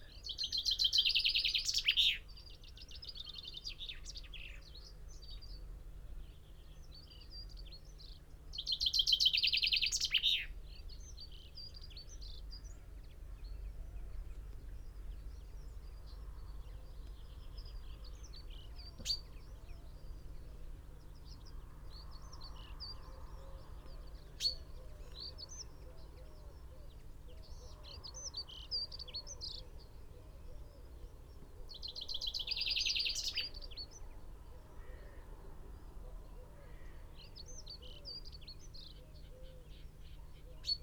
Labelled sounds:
Common Chaffinch (Fringilla coelebs)